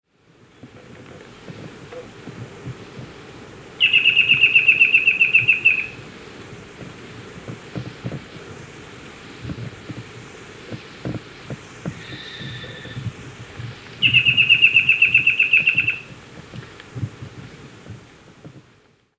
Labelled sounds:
Equatorial Antpitta (Grallaria saturata)
- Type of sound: alarm
- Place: Loja: Cajanuma, Ecuador
- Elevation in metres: 2700
- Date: 1996-12-29 16:00